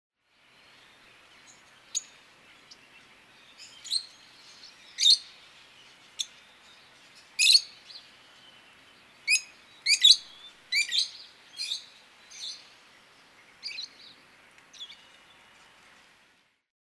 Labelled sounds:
Rosy-faced Lovebird (Agapornis roseicollis)
- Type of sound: call, flight call
- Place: Encanto Park (near Phoenix), Maricopa County, Arizona, United States
- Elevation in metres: 340
- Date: 2017-02-13 09:23
- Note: flight at the end